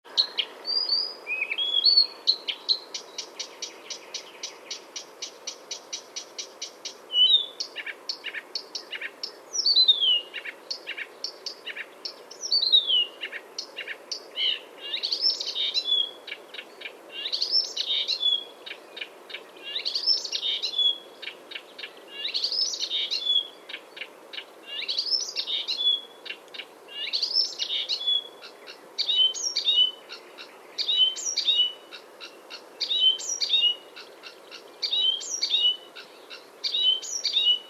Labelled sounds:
Blyth's Reed Warbler (Acrocephalus dumetorum)
- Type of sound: song
- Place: Lund, Lund Municipality, Skåne län, Sweden
- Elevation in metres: 10
- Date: 2019-06-05 00:30
- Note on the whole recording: Some filtering of low noice